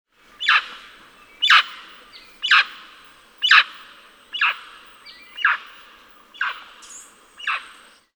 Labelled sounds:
Kawall's Amazon (Amazona kawalli)
- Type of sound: call
- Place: Cristalino Jungle Lodge, MT, Brazil
- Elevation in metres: 200
- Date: 2011-09-10 10:00